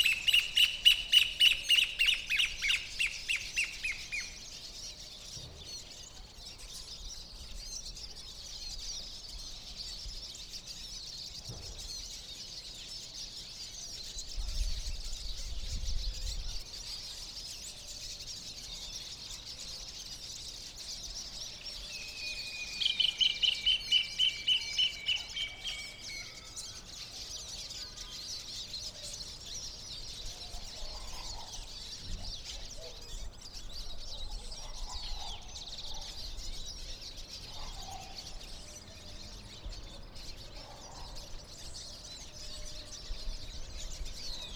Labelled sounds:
Hooded Siskin (Spinus magellanicus)